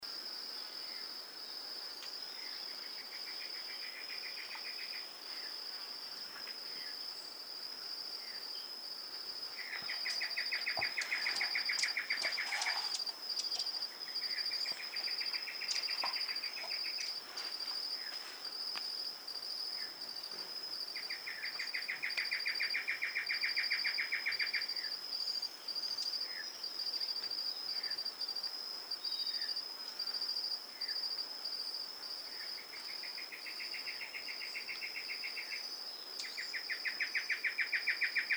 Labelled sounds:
Black-hooded Antwren (Formicivora erythronotos)
- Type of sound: song
- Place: 6km north of Perequê, RJ, Brazil
- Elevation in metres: 20
- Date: 1999-03-01 07:55
- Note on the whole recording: secondary humid forest - male in foreground, female further off